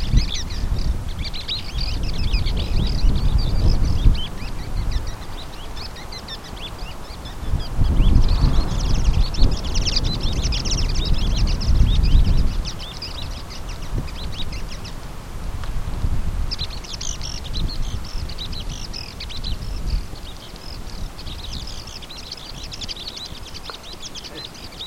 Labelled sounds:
Mountain Swiftlet (Aerodramus hirundinaceus)